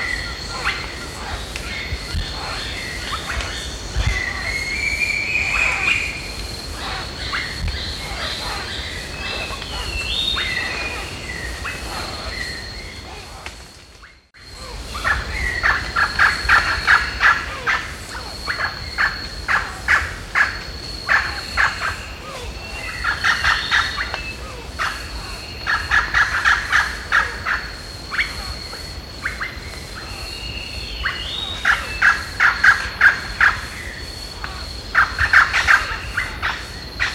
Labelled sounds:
Russet-backed Oropendola (Psarocolius angustifrons)
- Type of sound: call